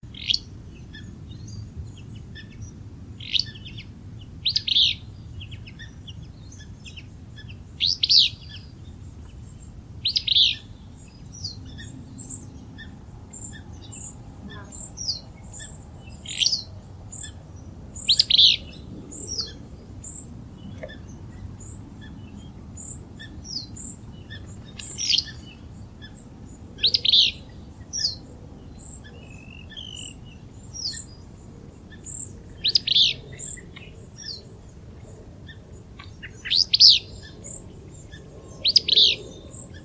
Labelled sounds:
Willow Flycatcher (Empidonax traillii)
- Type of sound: song
- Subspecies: brewsteri
- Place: Vashon, King County, Washington, United States
- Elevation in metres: 70
- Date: 2018-07-26 09:00